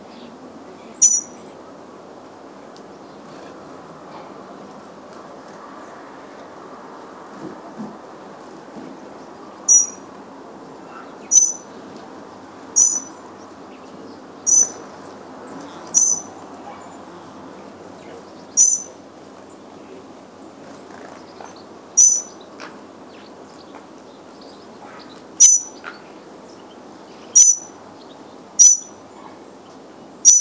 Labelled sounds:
Dunnock (Prunella modularis)
- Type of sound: call
- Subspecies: occidentalis
- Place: Knott End-on-Sea, Fylde, Lancashire, England, United Kingdom
- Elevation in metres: 0
- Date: 2018-11-01 09:28